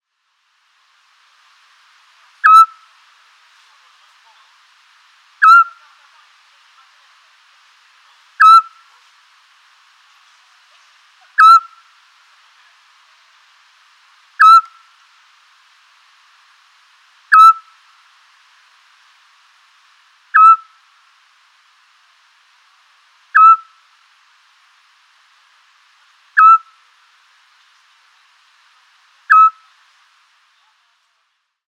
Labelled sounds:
Eurasian Scops Owl (Otus scops)
- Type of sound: song
- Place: Arrondissement de Corte (near Moltifao), Haute-Corse, Corse, France
- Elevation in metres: 300
- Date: 2021-06-24 22:30